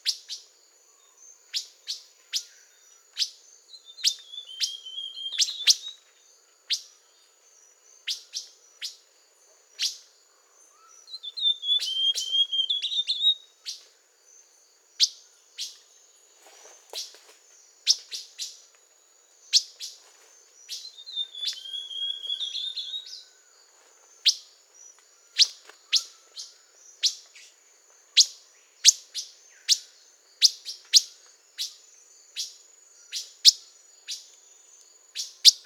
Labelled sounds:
Amazonian Grosbeak (Cyanoloxia rothschildii)
- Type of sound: call